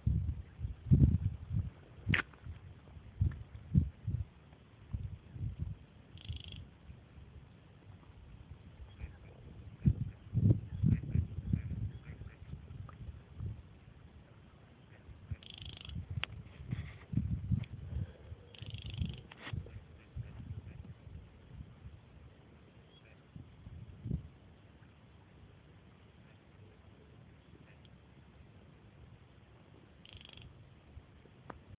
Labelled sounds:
Baillon's Crake (Zapornia pusilla)
- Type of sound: song